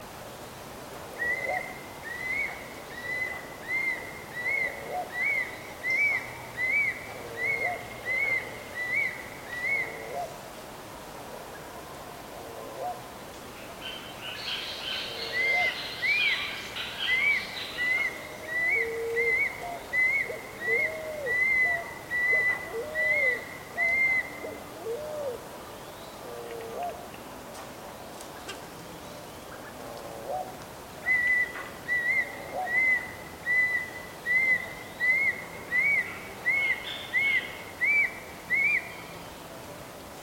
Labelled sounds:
Ornate Hawk-Eagle (Spizaetus ornatus)
- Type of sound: call
- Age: juvenile
- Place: Goiânia, Goiás, Brazil
- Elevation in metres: 800
- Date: 2016-05-07 11:00
- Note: Indivíduo imaturo - Limite máximo entre area urbana e rural do município de Senador Canedo com Goiânia. Ás margens do Rio Meia Ponte, zona de ferrovias com morro acentuado e plantações de Eucaliptos - Area de equitação e eventos - Villa Cavalcare